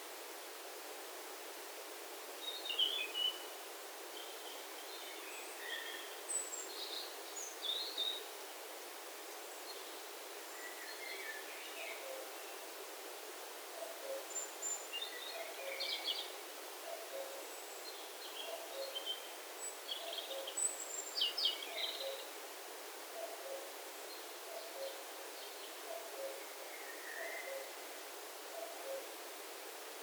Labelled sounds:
European Robin (Erithacus rubecula)
- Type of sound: song